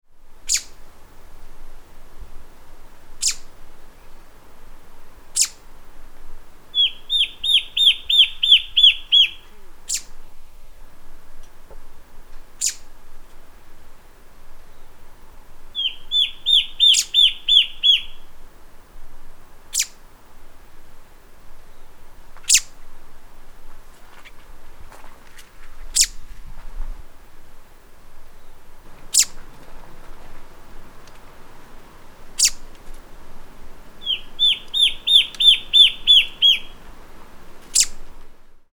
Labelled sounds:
Slender Antbird (Rhopornis ardesiacus)
- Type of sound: call, song
- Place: Boa Nova, BA - dry forest, Brazil
- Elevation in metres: 650
- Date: 2019-11-21 15:30